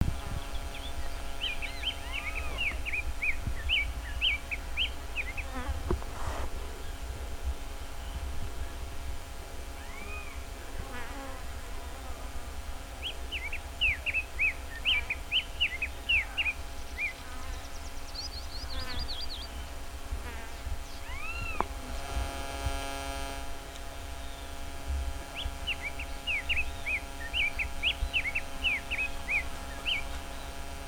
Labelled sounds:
Black-faced Tanager (Schistochlamys melanopis)
- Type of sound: song
- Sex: male
- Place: Caracaraí, Roraima, Brazil
- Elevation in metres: 60
- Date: 2018-01-27 06:30